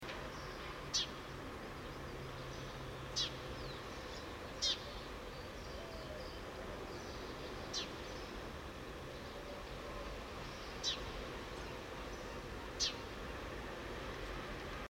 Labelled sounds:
Eurasian Tree Sparrow (Passer montanus)
- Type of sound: call
- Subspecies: montanus
- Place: Premià de Mar, Spain
- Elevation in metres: 0
- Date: 2021-01-17 08:00